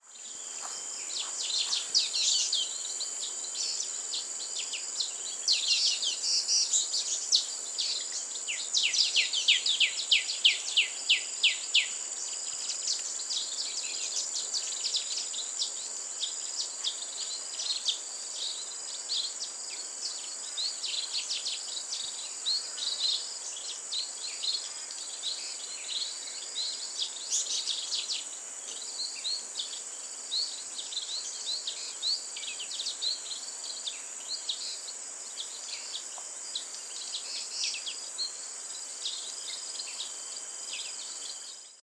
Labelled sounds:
White-rumped Munia (Lonchura striata)
- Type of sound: call
- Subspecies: subsquamicollis
- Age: adult
- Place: Hulu Langat District (near Hulu Langat), Selangor, Malaysia
- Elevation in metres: 380
- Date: 2023-12-28 11:30